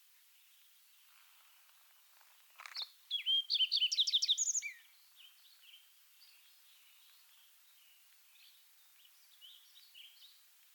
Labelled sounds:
Thick-billed Fox Sparrow (Passerella megarhyncha)
- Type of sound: song